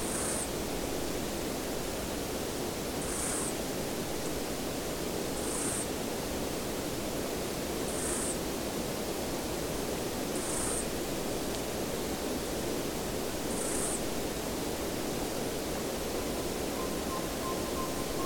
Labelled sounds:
Northern Saw-whet Owl (Aegolius acadicus)